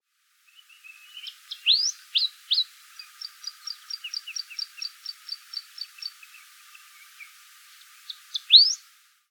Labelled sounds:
Wailing Cisticola (Cisticola lais)
- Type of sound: Cattle, call
- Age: adult
- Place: City of Matlosana (near Klerksdorp), Southern DC, North West, South Africa
- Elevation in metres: 1400
- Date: 2021-10-17 05:30
- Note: Calling from woody entrance to reserve